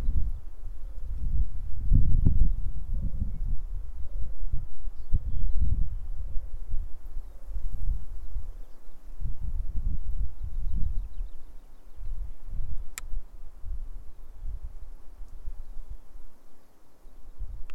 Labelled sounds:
European Turtle Dove (Streptopelia turtur)
- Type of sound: song